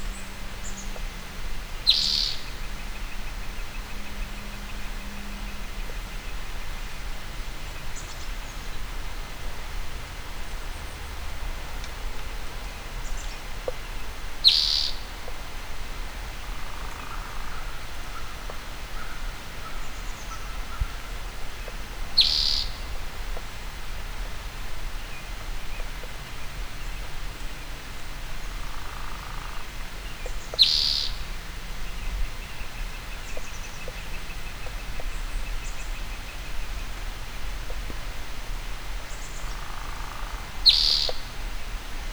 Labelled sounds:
Spotted Towhee (Pipilo maculatus)
- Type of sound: song